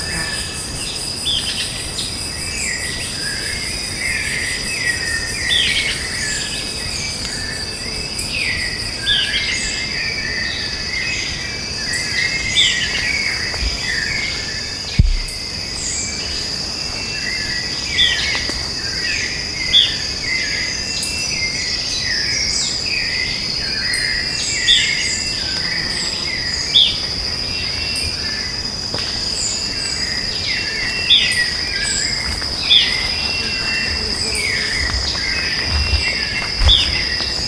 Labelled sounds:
Euler's Flycatcher (Lathrotriccus euleri)
- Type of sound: call
- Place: PP Urugua-i, Misiones, Argentina
- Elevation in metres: 320
- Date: 2018-12-01 09:00